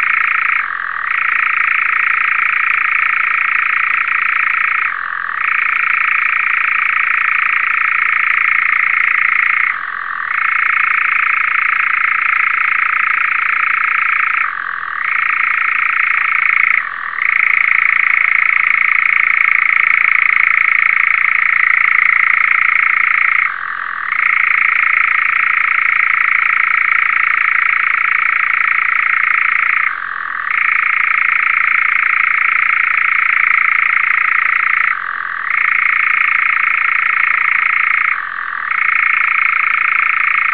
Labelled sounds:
European Nightjar (Caprimulgus europaeus)
- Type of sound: song